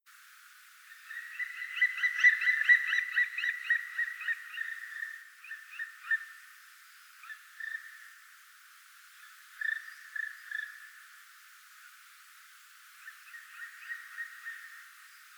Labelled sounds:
Black Woodpecker (Dryocopus martius)
- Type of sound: flight call, song
- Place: Baarn, Baarn, Utrecht, Netherlands
- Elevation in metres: 20
- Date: 2014-11-13 14:56
- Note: Bird in flight